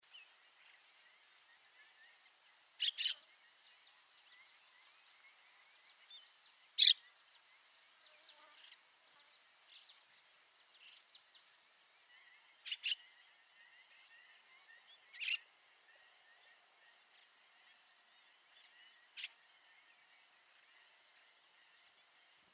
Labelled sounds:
Daurian Starling (Agropsar sturninus)
- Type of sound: call, song
- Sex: male
- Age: adult
- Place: Nanpu, Luannan, Tangshan Shi, Hebei Sheng, China
- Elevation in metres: 0
- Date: 2018-07-06 05:30
- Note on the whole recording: Initial calls given when perched on a utility cable, later notes given in flight as it departed